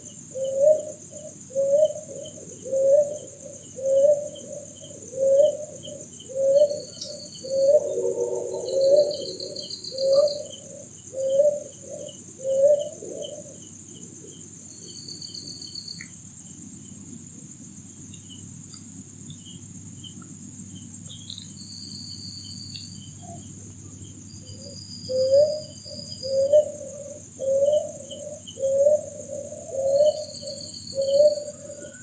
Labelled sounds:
Brown Hawk-Owl (Ninox scutulata)
- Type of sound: call
- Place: IIT Madras, Chennai, Tamil Nadu, India
- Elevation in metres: 10
- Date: 2019-01-14 02:04